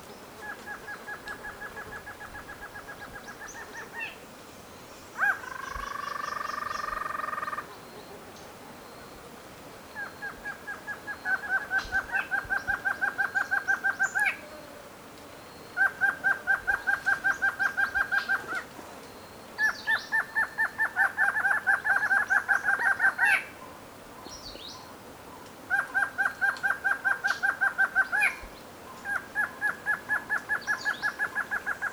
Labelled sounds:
Black-crowned Antshrike (Thamnophilus atrinucha)